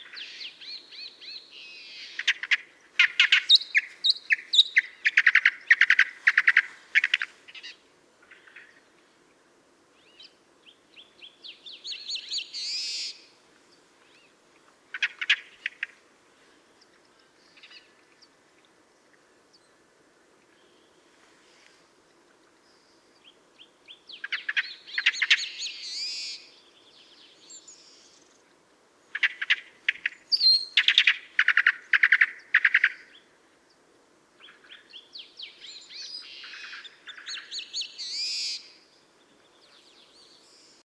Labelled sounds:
Chilean Mockingbird (Mimus thenca)
- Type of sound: song